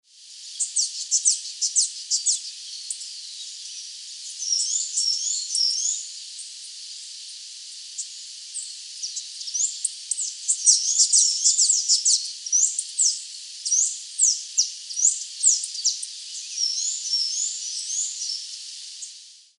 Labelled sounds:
Rust-and-yellow Tanager (Thlypopsis ruficeps)
- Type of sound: msnm, Tucuman ? song
- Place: Argentina
- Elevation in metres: 1600
- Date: 1983-12-24